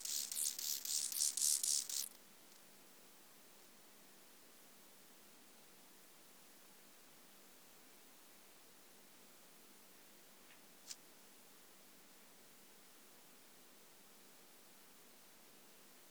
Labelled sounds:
Chorthippus mollis
- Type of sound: calling song